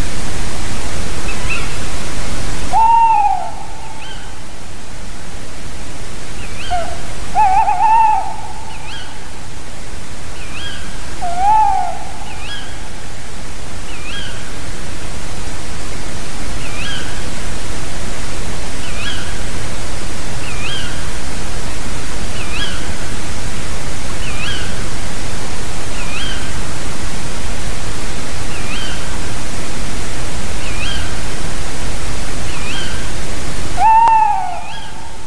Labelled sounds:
Tawny Owl (Strix aluco)